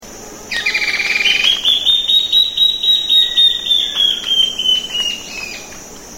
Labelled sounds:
Olivaceous Woodcreeper (Sittasomus griseicapillus)
- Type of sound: song
- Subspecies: viridis
- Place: Hamburgo, Riberalta, Beni, Bolivia
- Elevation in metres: 135
- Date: 1995-06-12 8:15
- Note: At 18 seconds. Inside low, open, muddy forest